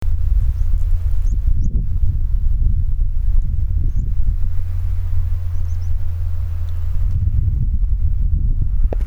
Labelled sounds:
Meadow Pipit (Anthus pratensis)
- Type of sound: flight call
- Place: Spišské Bystré, Poprad, Prešovský kraj, Slovakia
- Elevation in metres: 30
- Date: 2017-09-30 17:30